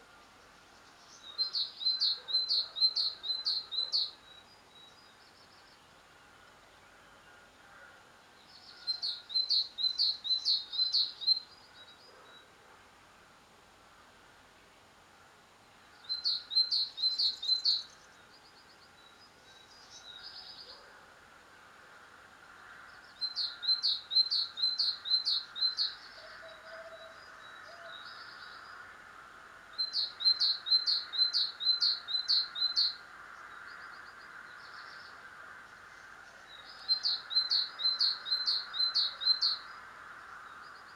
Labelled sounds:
Great Tit (Parus major)
- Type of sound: song